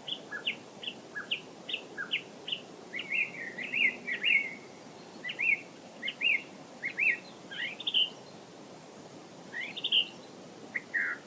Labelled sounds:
Song Thrush (Turdus philomelos)
- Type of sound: song